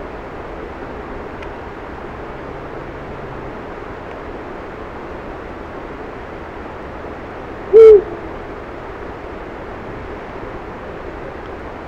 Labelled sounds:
Eurasian Eagle-Owl (Bubo bubo)